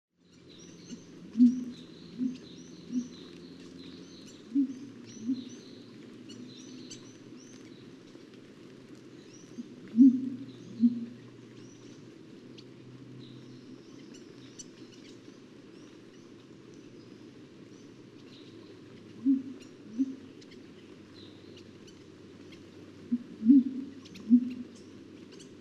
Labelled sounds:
Mountain Imperial Pigeon (Ducula badia)